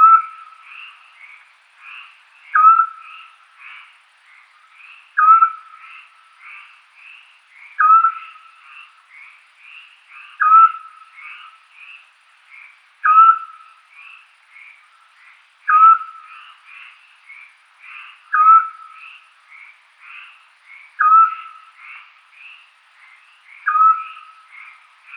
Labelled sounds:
Eurasian Scops Owl (Otus scops)
- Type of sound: song